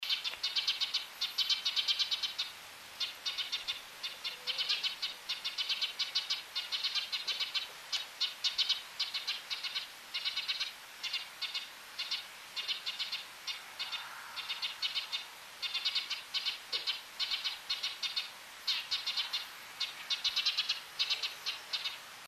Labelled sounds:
Eurasian Tree Sparrow (Passer montanus)
- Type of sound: call
- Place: Chaka Qinghai province, China
- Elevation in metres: 3000
- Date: 2008-08-05 13:00